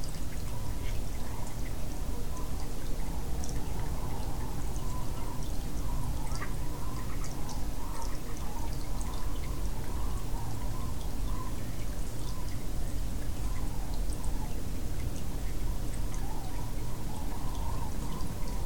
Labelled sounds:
Common Crane (Grus grus)